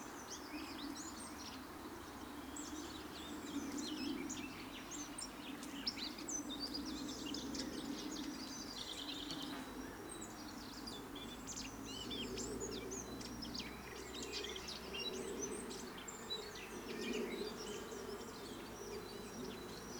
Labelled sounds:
Eurasian Blackcap (Sylvia atricapilla)